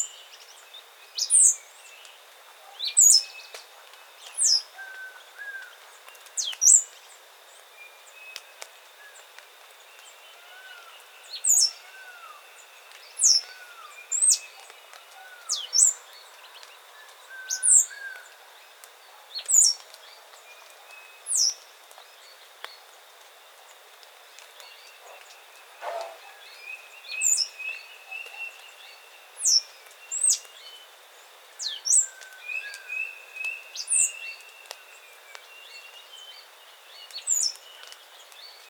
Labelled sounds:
Grey-browed Brushfinch (Arremon assimilis)
- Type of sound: song